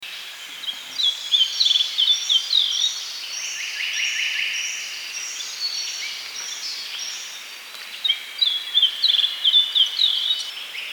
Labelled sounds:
Flame Robin (Petroica phoenicea)
- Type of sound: song
- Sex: male
- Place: Toolangi, Murrindindi Shire, Victoria, Australia
- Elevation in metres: 900
- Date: 2015-10-13 09:13
- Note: Same bird as XC366977